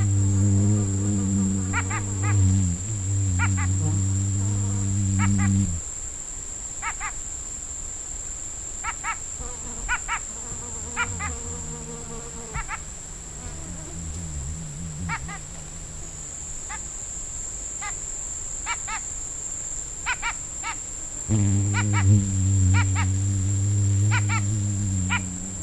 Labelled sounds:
Campina Thrush (Turdus arthuri)